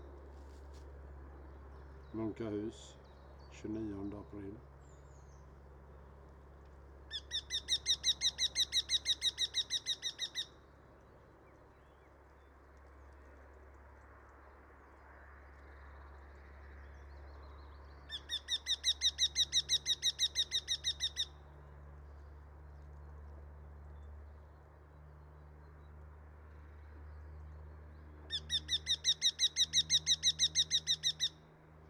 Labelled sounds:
Eurasian Wryneck (Jynx torquilla)
- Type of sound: song
- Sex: male
- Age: adult
- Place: Munkahusvikens inlopp, Karlshamn Municipality, Blekinge County, Sweden
- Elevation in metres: 10
- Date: 2017-04-29 07:30